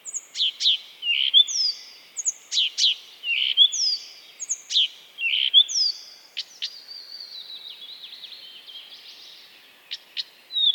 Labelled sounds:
Blyth's Reed Warbler (Acrocephalus dumetorum)
- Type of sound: song